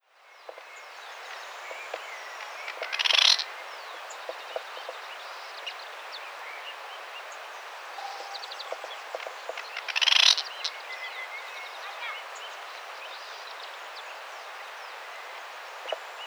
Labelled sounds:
Slaty Elaenia (Elaenia strepera)
- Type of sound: song
- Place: Potreros de Yala, Jujuy, Argentina
- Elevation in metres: 1700
- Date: 2017-11-20 19:00
- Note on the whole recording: Forested valley. Noise of small stream in background